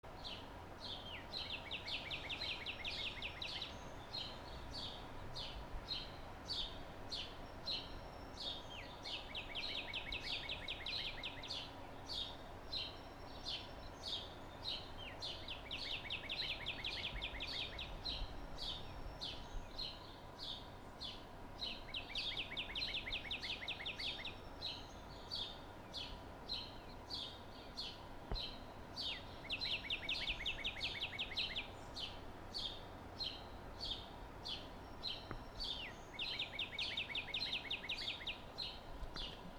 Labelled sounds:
Northern Cardinal (Cardinalis cardinalis)
- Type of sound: song
- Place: Oyster Bay (near Lattingtown), Nassau, New York, United States
- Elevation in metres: 10
- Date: 2013-07-12 05:30